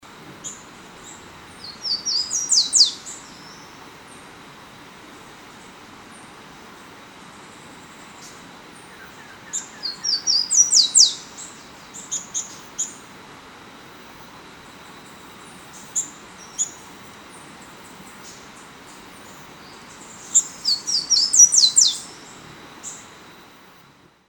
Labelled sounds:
Golden-crowned Warbler (Basileuterus culicivorus)
- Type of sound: call, song
- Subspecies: auricapilla
- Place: Boa Nova, BA - wet forest, Brazil
- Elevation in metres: 825
- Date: 2002-07-23 15:19